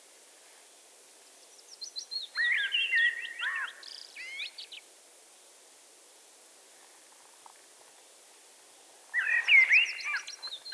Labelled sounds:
Common Blackbird (Turdus merula)
- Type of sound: song